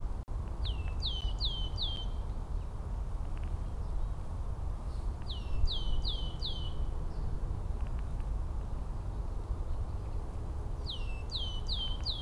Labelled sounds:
Willow Tit (Poecile montanus)
- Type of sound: song
- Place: Oder-Spree (near Spreenhagen), Brandenburg, Germany
- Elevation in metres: 40
- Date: 2014-03-09 09:45